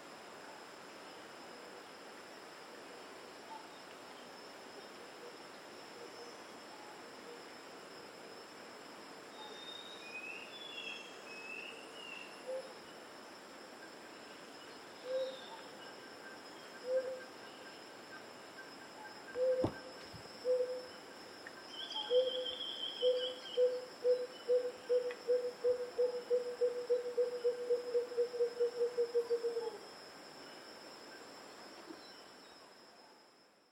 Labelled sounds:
Blue-headed Wood Dove (Turtur brehmeri)
- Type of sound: song